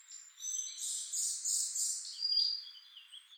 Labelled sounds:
Collared Flycatcher (Ficedula albicollis)
- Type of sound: song
- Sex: male
- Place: Offenbach (near Frankfurt am Main), Darmstadt, Hessen, Germany
- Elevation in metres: 160
- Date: 2021-05-24 21:00